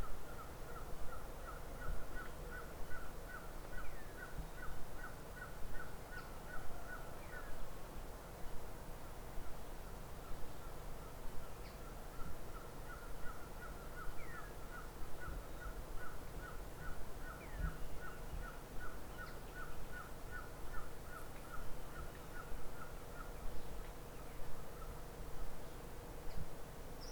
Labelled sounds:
Masked Trogon (Trogon personatus)